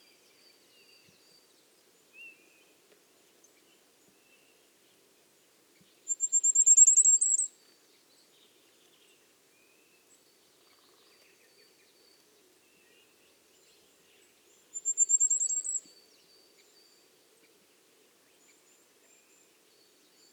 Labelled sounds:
Common Firecrest (Regulus ignicapilla)
- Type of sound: song